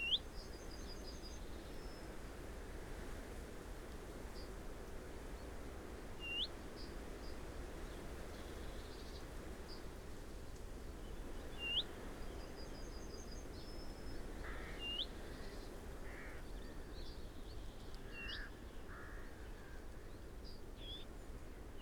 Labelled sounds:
Willow Warbler (Phylloscopus trochilus)
- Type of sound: call